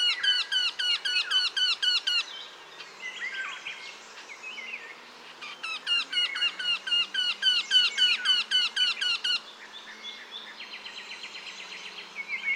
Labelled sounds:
Eurasian Wryneck (Jynx torquilla)
- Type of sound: song